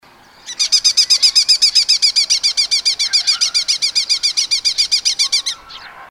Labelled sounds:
Red-footed Falcon (Falco vespertinus)
- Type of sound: call
- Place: Kócsújfalu, Hortobágy, Hungary
- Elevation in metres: 100
- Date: 2009-05-24 06:40
- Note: call of a female in a breeding colony